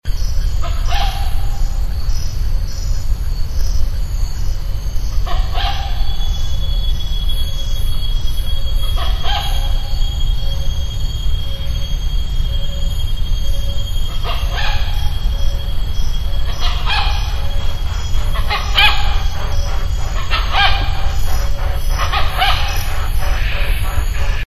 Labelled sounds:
Wreathed Hornbill (Rhyticeros undulatus)
- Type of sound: call, calls, wingbeats
- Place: Sungai Wain Protection Forest, East Kalimantan, Borneo, Indonesia
- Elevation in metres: 50
- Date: 2005-04-21